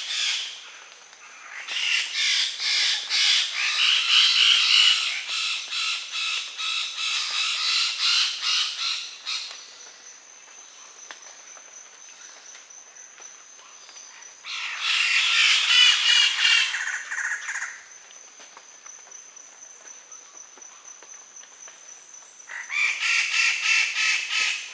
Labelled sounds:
Standardwing (Semioptera wallacii)
- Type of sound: song